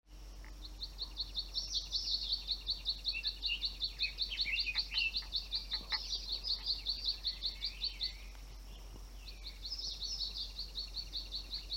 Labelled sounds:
Black-eared Shrike-babbler (Pteruthius melanotis)
- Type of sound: song
- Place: Rabdentse, West Sikkim, Sikkim, India
- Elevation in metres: 2000
- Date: 2018-06-03 05:54